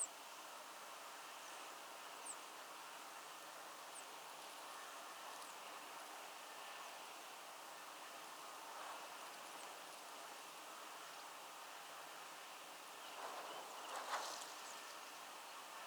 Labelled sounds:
Rock Bunting (Emberiza cia)